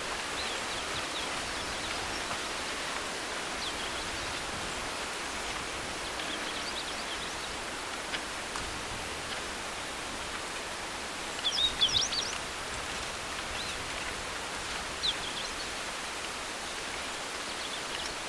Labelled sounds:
Sulawesi Myzomela (Myzomela chloroptera)